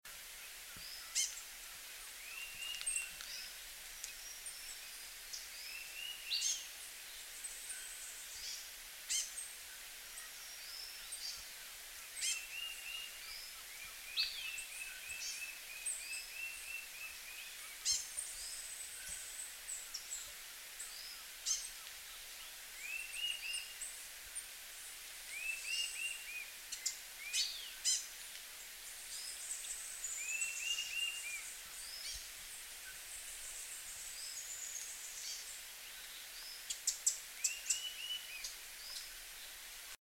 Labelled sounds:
Rufous-headed Tanager (Hemithraupis ruficapilla)
- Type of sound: call
- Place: Ribeirão Quati, Parque Nacional da Serra do Itajaí, Indaial, Santa Catarina, Brazil
- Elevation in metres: 600
- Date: 2009-09-23